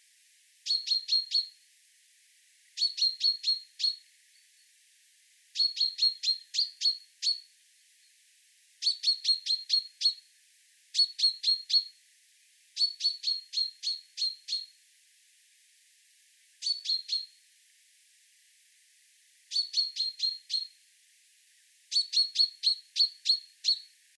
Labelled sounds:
Common Chaffinch (Fringilla coelebs)
- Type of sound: call